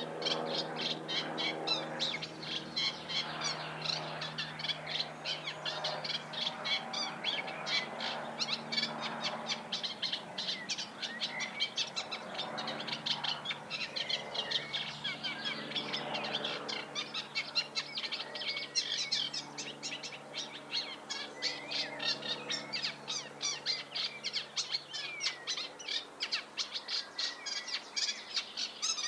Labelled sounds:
Eurasian Reed Warbler (Acrocephalus scirpaceus)
- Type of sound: song